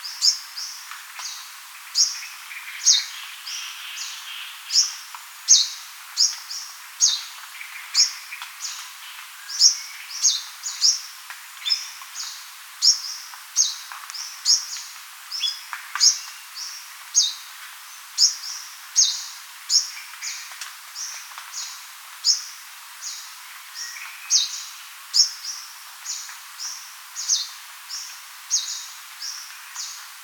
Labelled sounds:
White-tailed Crested Flycatcher (Elminia albonotata)
- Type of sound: call